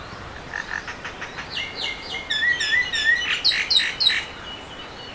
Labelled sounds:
Common Myna (Acridotheres tristis)
- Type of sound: song
- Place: Victoria Park, Sri Lanka
- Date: 2022-02-26 07:03